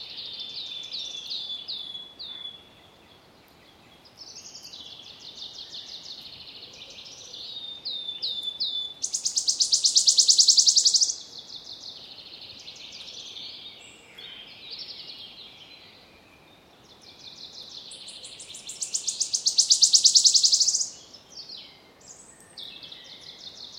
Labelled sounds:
Wood Warbler (Phylloscopus sibilatrix)
- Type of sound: song